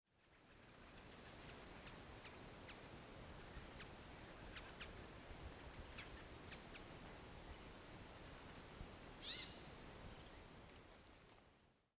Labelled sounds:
Brambling (Fringilla montifringilla)
- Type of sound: call, flight call
- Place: Naturpark Stromberg-Heuchelberg, Baden-Württemberg, Germany
- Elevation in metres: 400
- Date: 2015-12-02
- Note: Single bird in low flight in mixed forest. Several flight calls followed by a social call. Late afternoon